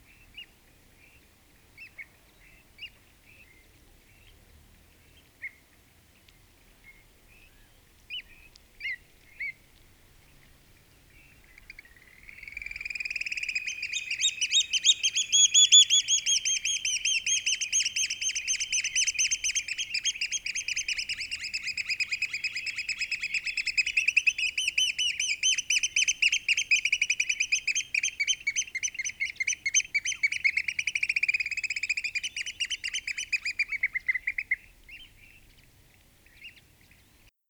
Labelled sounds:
Eurasian Oystercatcher (Haematopus ostralegus)
- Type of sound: song